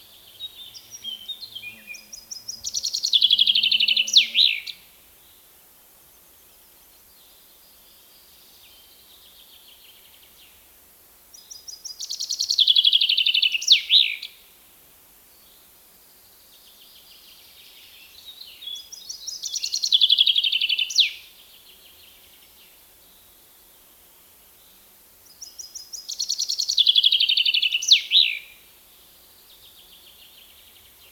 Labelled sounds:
Common Chaffinch (Fringilla coelebs)
- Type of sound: song